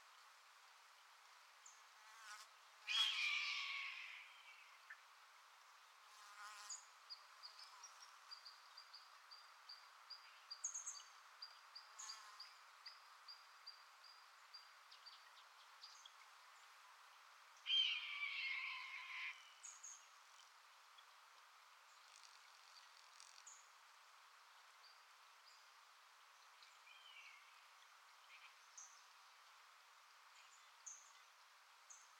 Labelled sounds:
Red-tailed Hawk (Buteo jamaicensis)
- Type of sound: flight call
- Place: San Simon, Cochise County, Arizona, United States
- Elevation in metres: 2500
- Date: 2019-08-17 10:19